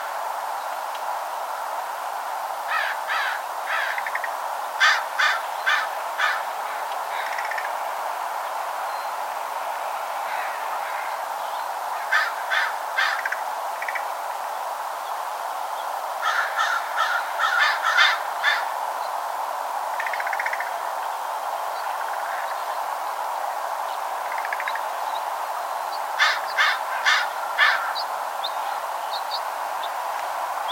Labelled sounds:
American Crow (Corvus brachyrhynchos)
- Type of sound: call